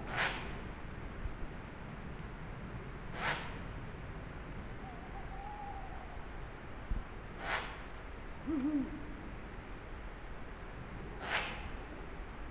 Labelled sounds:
Ural Owl (Strix uralensis)